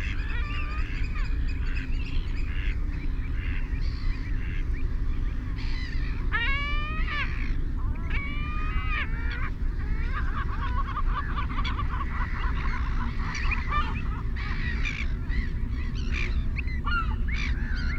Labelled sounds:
Black-headed Gull (Chroicocephalus ridibundus)